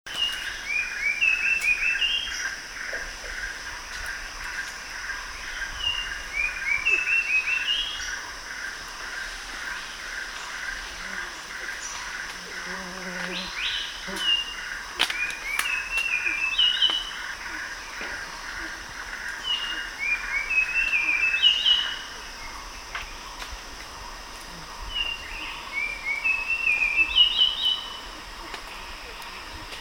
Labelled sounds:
Pale Blue Flycatcher (Cyornis unicolor)
- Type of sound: song
- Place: Phanoenthung km 26, Kaengkrachan NP, Thailand
- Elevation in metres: 900
- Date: 2018-03-16 14:30